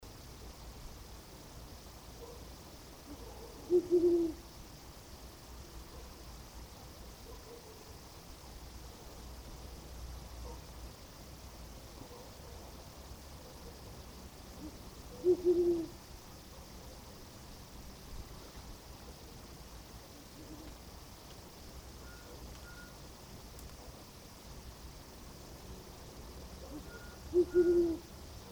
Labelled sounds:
Brown Wood Owl (Strix leptogrammica)
- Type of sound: call
- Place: Sattal Ashram, Nainital, Uttarakhand, India
- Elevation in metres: 1400
- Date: 2016-11-09 02:11